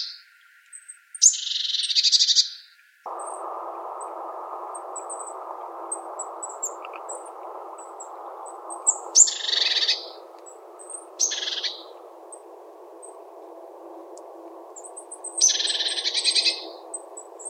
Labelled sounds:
Eurasian Blue Tit (Cyanistes caeruleus)
- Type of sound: alarm call